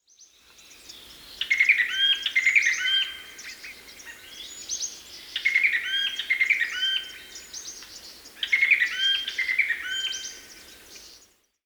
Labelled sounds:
Collared Grosbeak (Mycerobas affinis)
- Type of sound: song
- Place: Sindhupalchok (near Helambu), Bagmati, Central Region, Nepal
- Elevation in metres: 3500
- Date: 2013-03-25 10:00